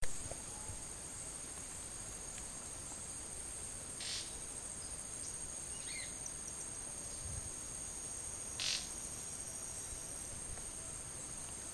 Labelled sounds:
Golden-collared Manakin (Manacus vitellinus)
- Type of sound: wing snapping
- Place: Peñalosa (Lloró), Chocó, Colombia
- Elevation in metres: 60
- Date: 2014-12-22 16:03